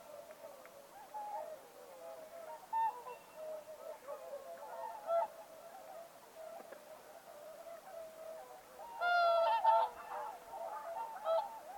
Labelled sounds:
Whooper Swan (Cygnus cygnus)